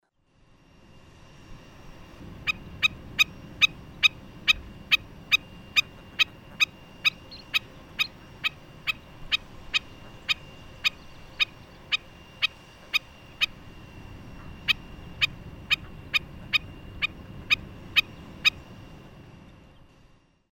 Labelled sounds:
Black-necked Stilt (Himantopus mexicanus)
- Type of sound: calls
- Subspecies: mexicanus
- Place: Guayas: "Ecuasal", near Salinas, Santa Elena Peninsula, Ecuador
- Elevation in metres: 10